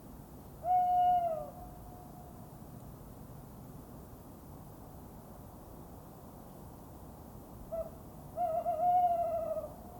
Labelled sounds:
Tawny Owl (Strix aluco)
- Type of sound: song
- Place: Kreuzlingen, Kreuzlingen, Thurgau, Switzerland
- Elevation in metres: 550
- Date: 2021-02-25 19:39